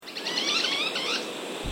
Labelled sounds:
Tawny-crowned Greenlet (Tunchiornis ochraceiceps)
- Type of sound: scold
- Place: Serranía Pilón, Pilón Lajas Biosphere Reserve, Beni, Bolivia
- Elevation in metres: 350
- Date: 1998-02-07 10:05
- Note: Certainty: 99%. At 625 m. LNS #88046 (part of)